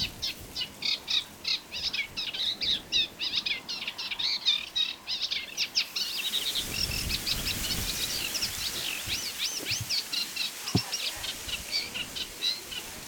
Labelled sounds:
Eurasian Reed Warbler (Acrocephalus scirpaceus)
- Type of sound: song